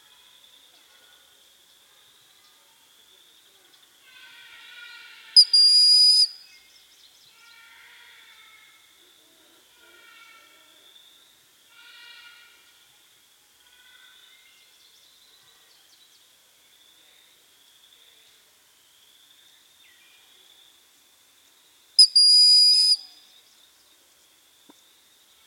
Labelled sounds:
Broad-winged Hawk (Buteo platypterus)
- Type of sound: call